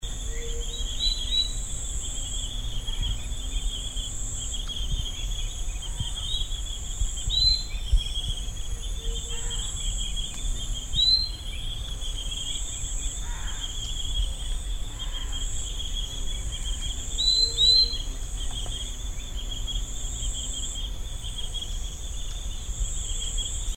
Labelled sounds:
Trinidad Euphonia (Euphonia trinitatis)
- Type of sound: song
- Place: Coloso, Sucre, Montes de Maria, Colombia
- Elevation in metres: 300
- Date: 2011-08-08 08:00